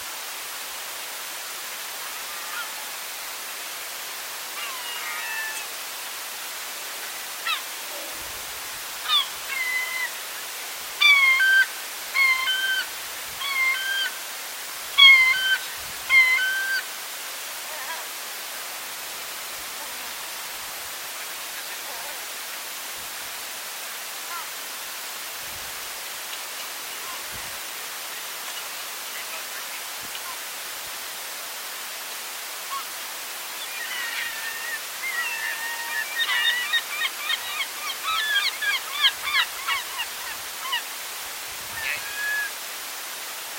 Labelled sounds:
American Herring Gull (Larus smithsonianus)
- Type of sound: call
- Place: Town Warf, Meteghan, Clare, Nova Scotia, Canada
- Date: 2015-07-01 20:40
- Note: First an American Herring Gull chases a Great Black-backed Gull, then two American Herring Gulls duet